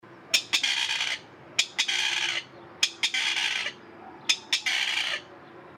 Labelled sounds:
Mangrove Rail (Rallus longirostris)
- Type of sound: song
- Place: Rio Campininha, Itanhaém, São Paulo, Brazil
- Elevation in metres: 0
- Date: 2016-09-30 08:30